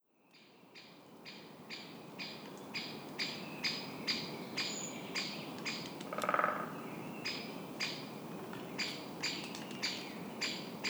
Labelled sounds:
Great Spotted Woodpecker (Dendrocopos major)
- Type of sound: call, drumming
- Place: Bludesch (near Schlins), Feldkirch District, Vorarlberg, Austria
- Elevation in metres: 600
- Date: 2024-03-10 10:00
- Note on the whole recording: interaction between three Great Spotted Woodpeckers